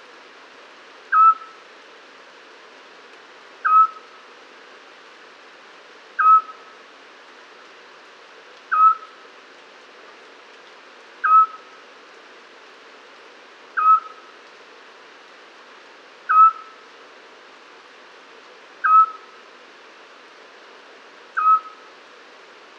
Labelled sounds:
Eurasian Scops Owl (Otus scops)
- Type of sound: song